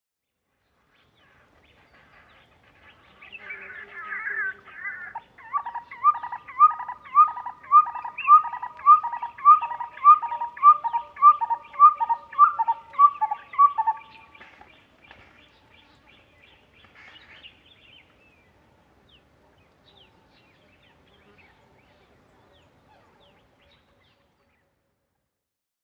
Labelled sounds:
Black-collared Barbet (Lybius torquatus)
- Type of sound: duet, song
- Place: Kafue National Park, Zambia
- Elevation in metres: 1100
- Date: 2023-08-24 08:30